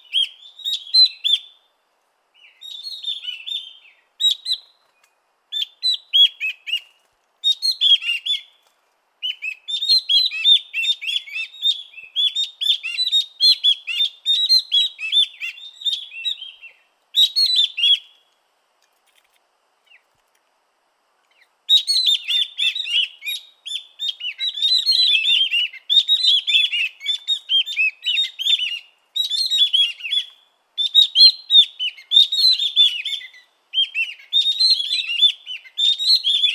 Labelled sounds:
Mountain Wren-Babbler (Gypsophila crassa)
- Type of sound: song